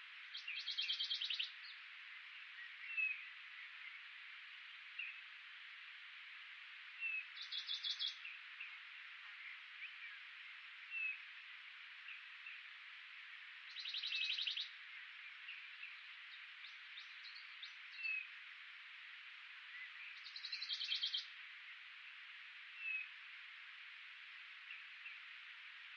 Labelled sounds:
Eurasian Bullfinch (Pyrrhula pyrrhula)
- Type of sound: Calls within a family group